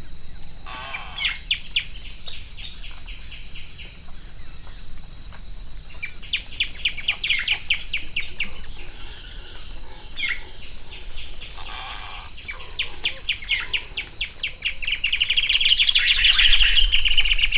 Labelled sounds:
Band-tailed Hornero (Furnarius figulus)
- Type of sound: call